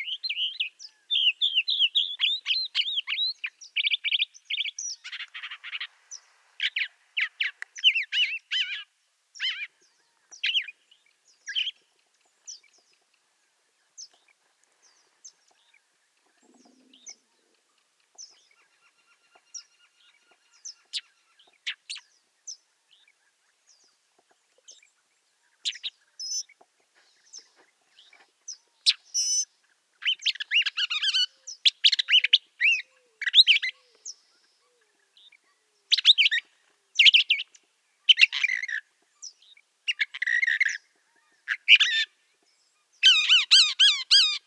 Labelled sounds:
Northern Mockingbird (Mimus polyglottos)
- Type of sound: song